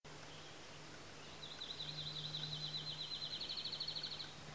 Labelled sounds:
Field Sparrow (Spizella pusilla)
- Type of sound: song
- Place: Burrillville, Providence County, Rhode Island, United States
- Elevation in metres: 180
- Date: 2014-05-29 13:30